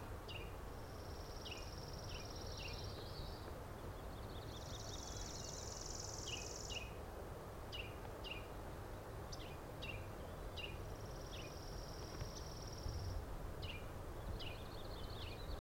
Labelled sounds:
Ruby-crowned Kinglet (Corthylio calendula)
- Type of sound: call